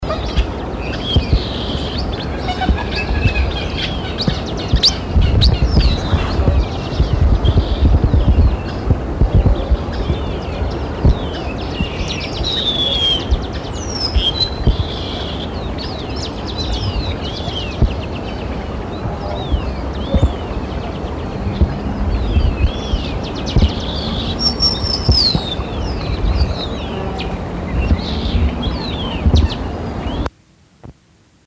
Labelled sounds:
Yellow-hooded Blackbird (Chrysomus icterocephalus)
- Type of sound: song
- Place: Cerro de la Conejera (Bogota), Colombia
- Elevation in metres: 2400
- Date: 2008-10-08 09:10